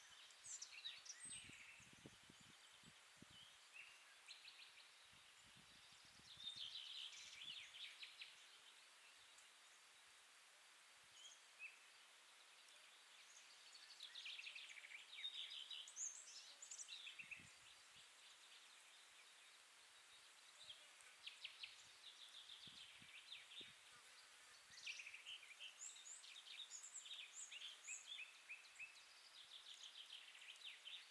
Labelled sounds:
Common Redstart (Phoenicurus phoenicurus)